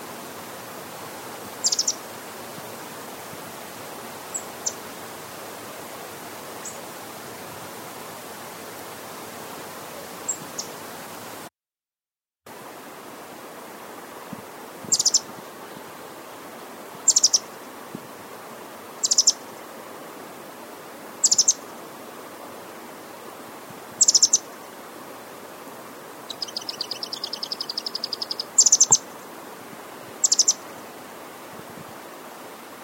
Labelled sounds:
White-bellied Tyrannulet (Serpophaga munda)
- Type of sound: call